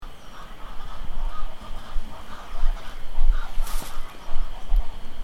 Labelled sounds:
Colombian Chachalaca (Ortalis columbiana)
- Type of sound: song
- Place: Heliconia, Antioquia, Colombia
- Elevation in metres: 1900
- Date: 2017-06-28 07:00
- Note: Familiar group composed by 5 individuals. Which foraged into two sub groups on canopy. They were recorded extensively. This recording was in forest edge. Recording distance was 15 meters